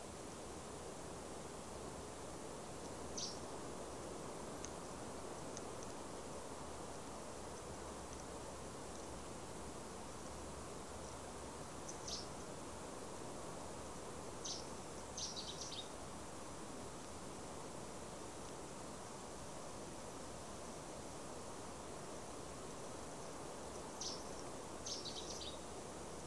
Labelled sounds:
Cetti's Warbler (Cettia cetti)
- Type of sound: song